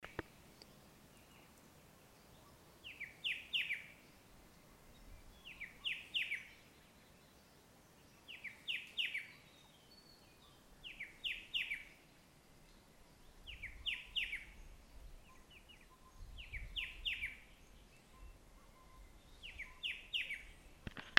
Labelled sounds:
Blyth's Shrike-babbler (Pteruthius aeralatus)
- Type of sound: song
- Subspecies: ricketti
- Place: Tam Dao National Park, Vietnam
- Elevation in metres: 900
- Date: 2015-02-27 11:00